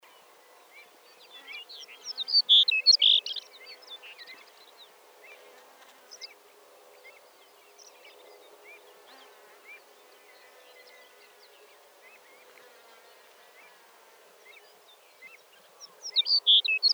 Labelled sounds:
Chestnut-collared Longspur (Calcarius ornatus)
- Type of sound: call, song
- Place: Bowdoin National Wildlife Refuge, Phillips Co., Montana, United States
- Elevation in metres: 600
- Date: 2014-06-06 07:21